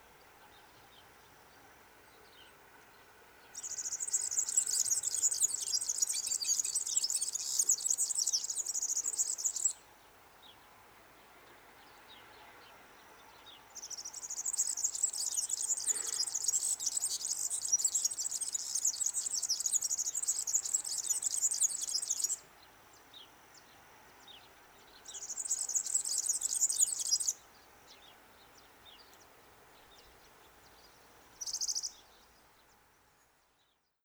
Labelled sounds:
European Serin (Serinus serinus)
- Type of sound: song